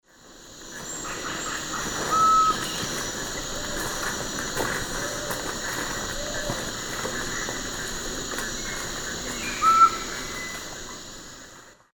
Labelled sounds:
Large-headed Flatbill (Ramphotrigon megacephalum)
- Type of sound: call
- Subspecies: pectorale
- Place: Napo: Río Hollín 17 road km NE Archidona, Ecuador
- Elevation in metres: 750